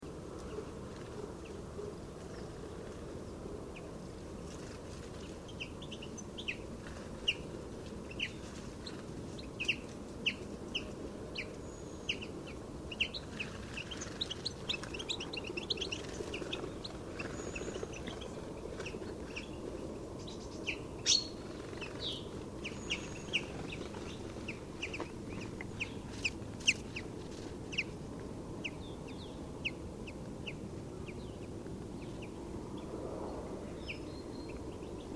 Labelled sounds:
European Goldfinch (Carduelis carduelis)
- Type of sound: call
- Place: Joyeux, Ain, Auvergne-Rhône-Alpes, France
- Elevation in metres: 280
- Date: 2018-12-28 09:00
- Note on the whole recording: Bande de chardonnerets qui s’activent dans un bosquet à la recherche de nourriture. On entend les bruissements des ailes et le grignotage des chardonnerets